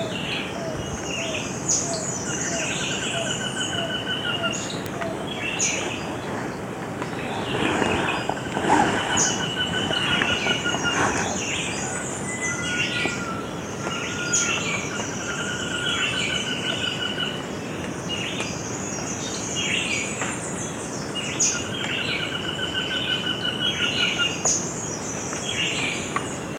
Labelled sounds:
Narino Tapaculo (Scytalopus vicinior)
- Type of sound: song